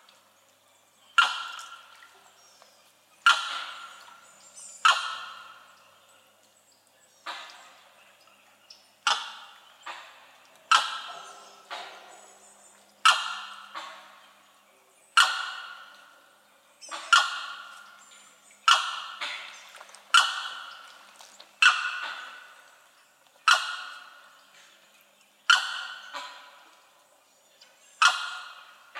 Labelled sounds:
Limpkin (Aramus guarauna)
- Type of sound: call